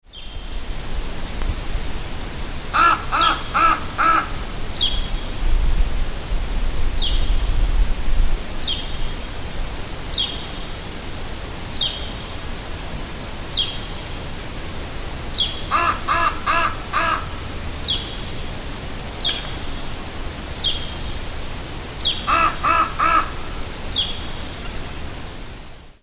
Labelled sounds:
Northern Raven (Corvus corax)
- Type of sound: call
- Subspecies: tingitanus
- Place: Barranco de la Torre, Fuerteventura, Spain
- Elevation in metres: 60
- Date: 2008-03-06 10:00